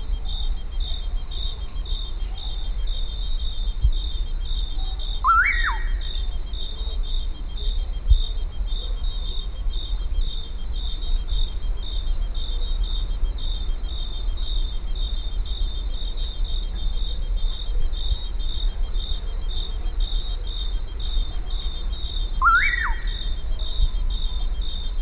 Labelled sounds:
Pauraque (Nyctidromus albicollis)
- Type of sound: song